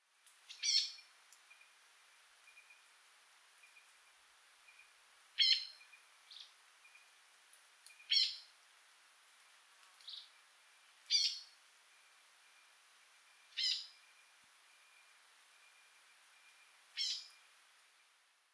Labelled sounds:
Grey-backed Camaroptera (Camaroptera brevicaudata)
- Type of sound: call
- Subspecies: tincta
- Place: Forêt de la Lama, Benin
- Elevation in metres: 70
- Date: 2016-12-04 11:00
- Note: Not 100% certain about id, see discussion forum